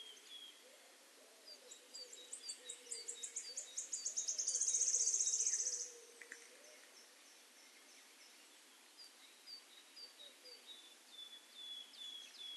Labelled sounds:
Greater Spotted Eagle (Clanga clanga)
- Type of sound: call